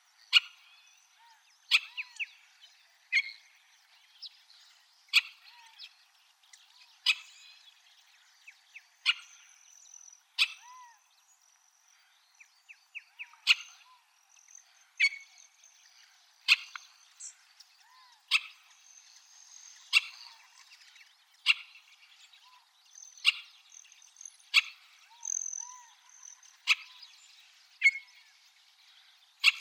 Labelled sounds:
Bullock's Oriole (Icterus bullockii)
- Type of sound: call